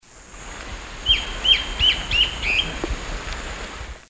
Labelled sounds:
Yellow-browed Antbird (Hypocnemis hypoxantha)
- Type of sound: song
- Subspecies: hypoxantha
- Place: Orellana: 'Maxus' road km 37 (27 km SSE Pompeya), Ecuador
- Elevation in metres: 250
- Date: 1994-07-15